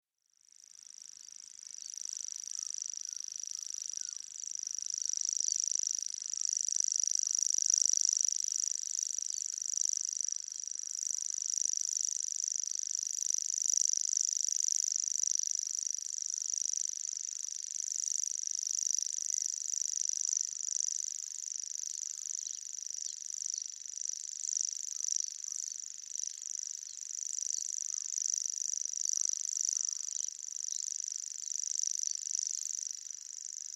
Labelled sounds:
Common Grasshopper Warbler (Locustella naevia)